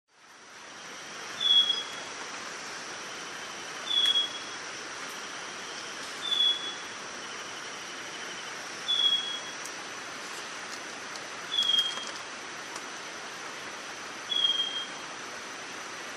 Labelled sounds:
Southern Nightingale-Wren (Microcerculus marginatus)
- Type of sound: song
- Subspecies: marginatus
- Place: ACM Riberas del Zamora, Limón Indanza, Morona Santiago, Ecuador
- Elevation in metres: 650
- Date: 2014-03-20 08:30